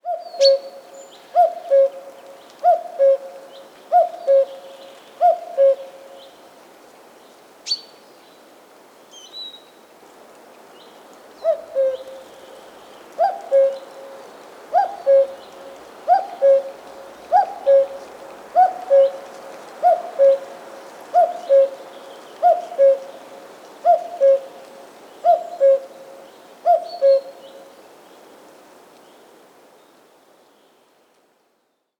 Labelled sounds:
Common Cuckoo (Cuculus canorus)
- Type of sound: song
- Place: Latvakangas, Vaala, Kainuu, Finland
- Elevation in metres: 130
- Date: 2022-05-26 06:44